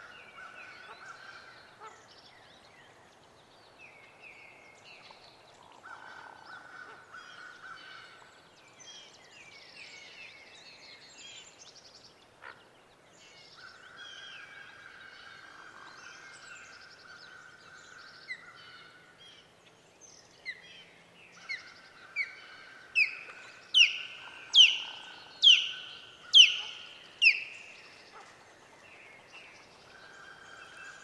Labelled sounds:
Western Osprey (Pandion haliaetus)
- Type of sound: call